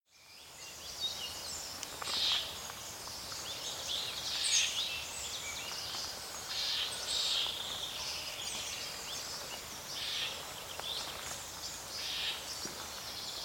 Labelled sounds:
Algerian Nuthatch (Sitta ledanti)
- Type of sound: call
- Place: Djimla, Jijel Province, Algeria
- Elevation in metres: 1070
- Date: 2018-06-02 10:00